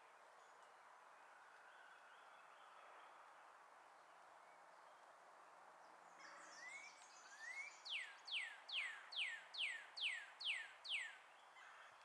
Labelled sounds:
Northern Cardinal (Cardinalis cardinalis)
- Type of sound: song